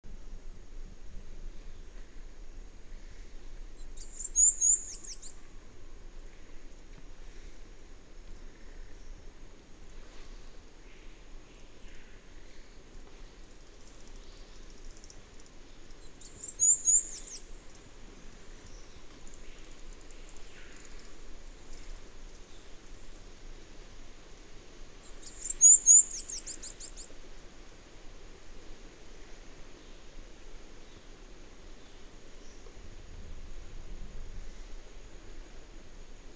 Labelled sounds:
Slate-colored Seedeater (Sporophila schistacea)
- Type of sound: song
- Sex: male
- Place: Guajará-Mirim, RO. c.20 km SE of Pakaas Palafitas Lodge, Brazil
- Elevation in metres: 130
- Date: 2003-03-28 11:10
- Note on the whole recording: terra firme forest - two takes, natural and apb, of male perched in mid-storey, 12-15 m up